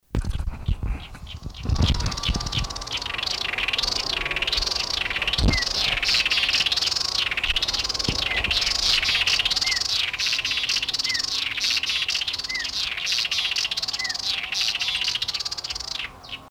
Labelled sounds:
Apolinar's Wren (Cistothorus apolinari)
- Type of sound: duet, song
- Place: Humedal de La Conejera (Bogota), Cundinamarca, Colombia
- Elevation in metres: 2600
- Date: 2000-03-04
- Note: Also alarm calls from Troglodytes aedon